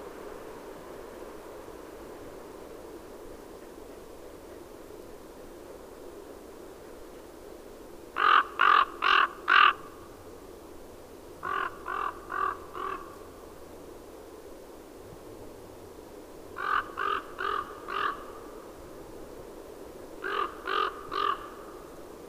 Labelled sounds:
Northern Raven (Corvus corax)